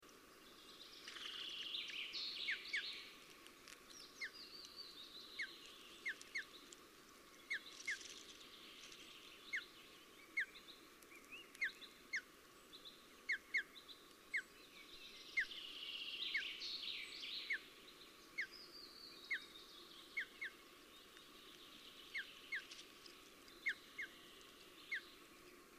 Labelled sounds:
Red Crossbill (Loxia curvirostra)
- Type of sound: call
- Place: Tivedens National Park, Västergötland, Sweden
- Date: 2007-05-05
- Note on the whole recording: Calls from feeding birds